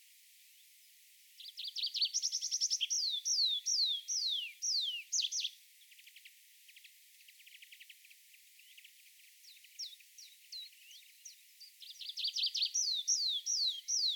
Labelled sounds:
Tree Pipit (Anthus trivialis)